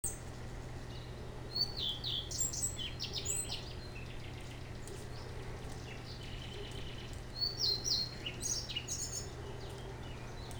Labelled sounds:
Common Redstart (Phoenicurus phoenicurus)
- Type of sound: song
- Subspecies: samamisicus
- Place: Donske, Ukraine
- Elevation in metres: 280
- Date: 2018-04-18 06:30